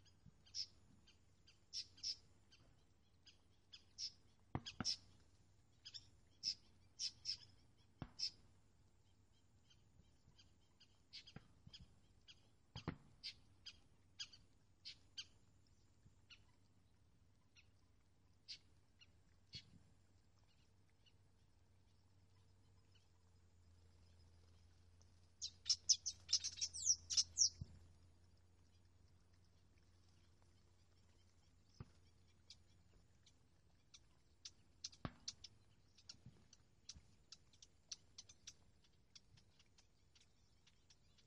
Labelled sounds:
Black-headed Weaver (Ploceus melanocephalus)